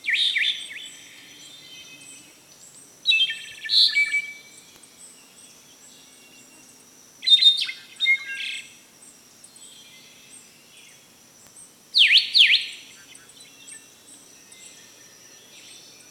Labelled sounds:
Slate-colored Solitaire (Myadestes unicolor)
- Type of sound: song